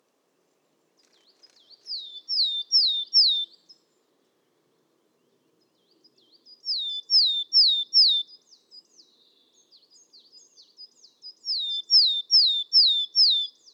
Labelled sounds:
Willow Tit (Poecile montanus)
- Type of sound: song
- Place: La Chaux-du-Dombief, Jura, Bourgogne-Franche-Comté, France
- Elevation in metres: 1000
- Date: 2021-04-17 07:30